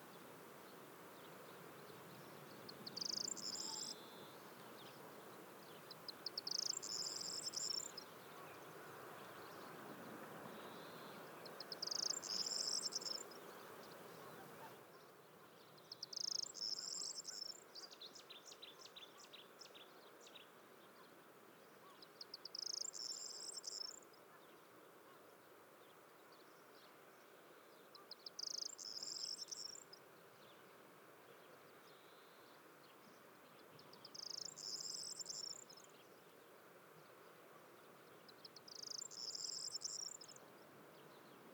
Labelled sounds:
Corn Bunting (Emberiza calandra)
- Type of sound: song